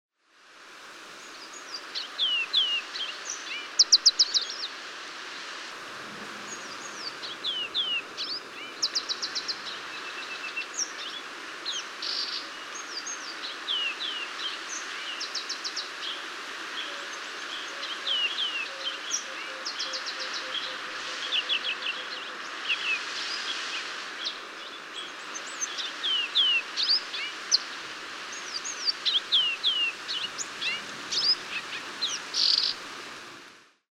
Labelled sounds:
Reichard's Seedeater (Crithagra reichardi)
- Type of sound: song
- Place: Mutinondo Wilderness area, Northern Province, Zambia
- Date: 2016-09-13 10:00